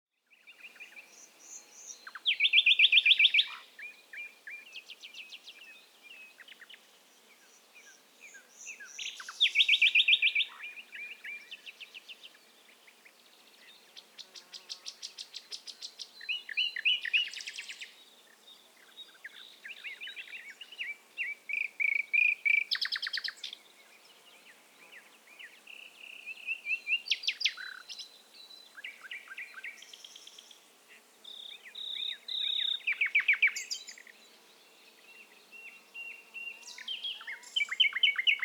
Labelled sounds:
Common Nightingale (Luscinia megarhynchos)
- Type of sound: song
- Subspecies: africana
- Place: Darkesh, Maneh Va Samalqan, North Khorasan Province, Iran
- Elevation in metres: 1200
- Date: 2022-04-29 10:15